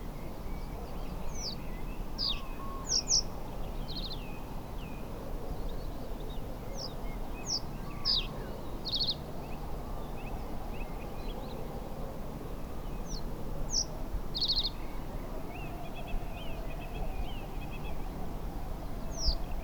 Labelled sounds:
Common Reed Bunting (Emberiza schoeniclus)
- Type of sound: song
- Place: Brandenburg (near Zehdenick), Brandenburg, Germany
- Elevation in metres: 50
- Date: 2017-03-11 18:00